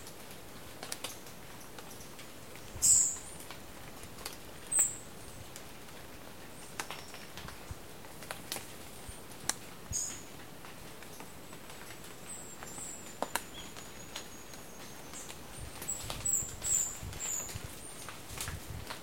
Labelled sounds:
Black Solitaire (Entomodestes coracinus)
- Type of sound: alarm call and song